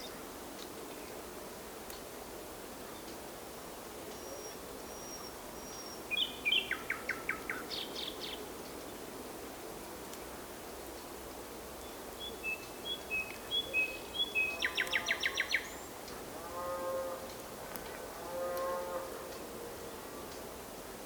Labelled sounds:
Common Nightingale (Luscinia megarhynchos)
- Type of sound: song